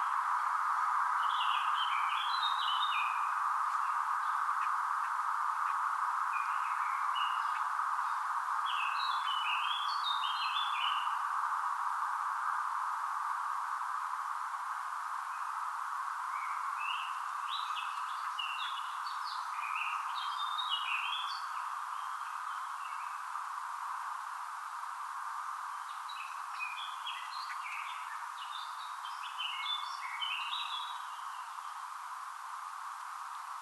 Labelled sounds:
Eurasian Blackcap (Sylvia atricapilla)
- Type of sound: song